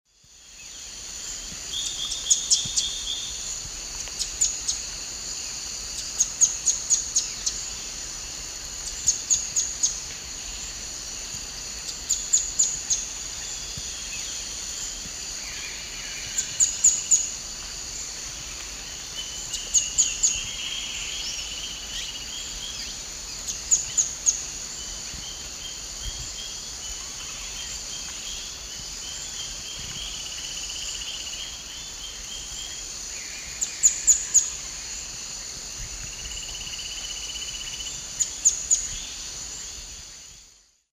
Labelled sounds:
Slender-billed Xenops (Xenops tenuirostris)
- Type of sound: song
- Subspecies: acutirostris
- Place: Orellana: 'Maxus' road km 37 (27 km SSE Pompeya), Ecuador
- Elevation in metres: 275